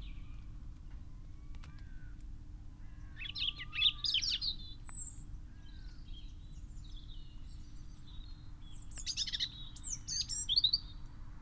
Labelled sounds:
European Robin (Erithacus rubecula)
- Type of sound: song